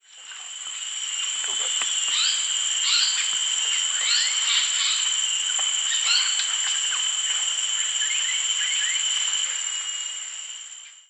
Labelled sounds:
Amur Paradise Flycatcher (Terpsiphone incei)
- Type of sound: call
- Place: Central Catchment Nature Reserve, Singapore
- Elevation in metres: 60
- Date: 2020-10-17 11:00